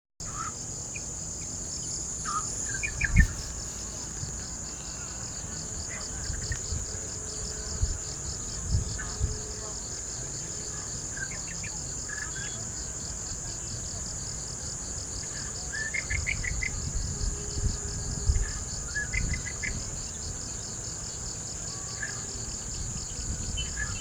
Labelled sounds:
Greater Swamp Warbler (Acrocephalus rufescens)
- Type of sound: call, song
- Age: adult
- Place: Jabi Recreational Park (near Abuja), Abuja Municipal Area Council, Federal Capital Territory, Nigeria
- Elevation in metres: 440
- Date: 2020-12-02 16:30
- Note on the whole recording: Foraging in undergrowth of swampy part of the lake. Very high human activity area in the middle of the city with vehicular and human noise. Swamps highly polluted with plastic waste